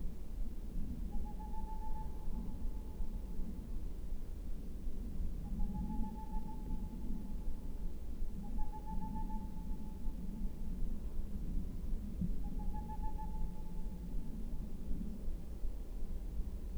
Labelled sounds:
Boreal Owl (Aegolius funereus)
- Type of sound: song